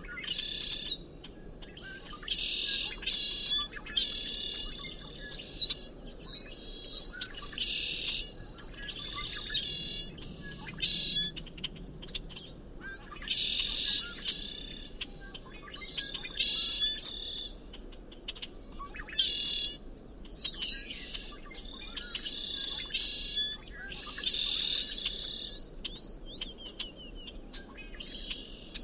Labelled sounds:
Red-winged Blackbird (Agelaius phoeniceus)
- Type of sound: song